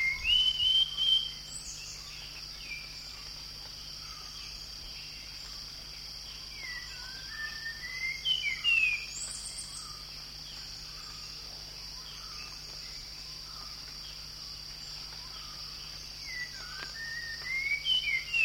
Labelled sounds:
Spot-winged Thrush (Geokichla spiloptera)
- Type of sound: song